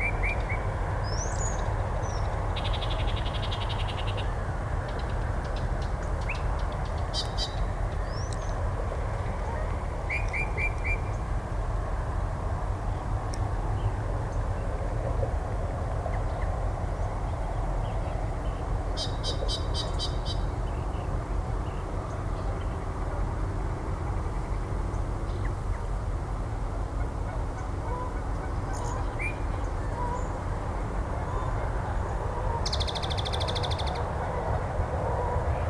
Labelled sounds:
Yellow-breasted Chat (Icteria virens)